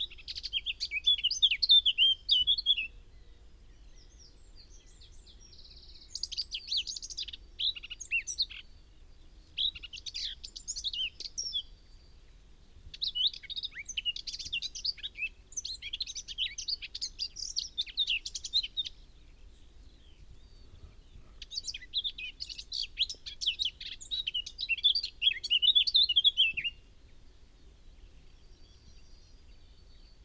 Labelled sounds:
Eurasian Blackcap (Sylvia atricapilla)
- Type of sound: song